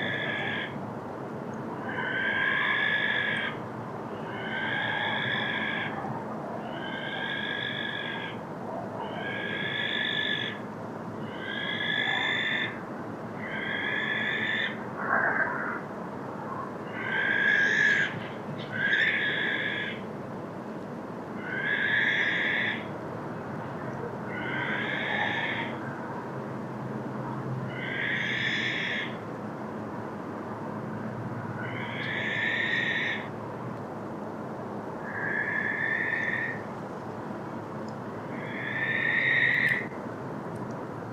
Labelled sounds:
Western Barn Owl (Tyto alba)